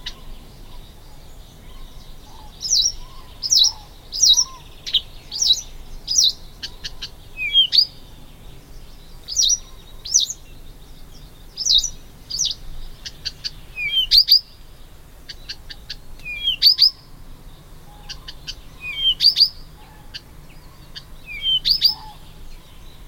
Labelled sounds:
Blyth's Reed Warbler (Acrocephalus dumetorum)
- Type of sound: song